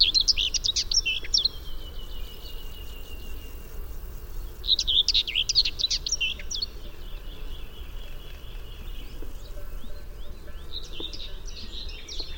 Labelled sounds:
Common Whitethroat (Curruca communis)
- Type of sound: song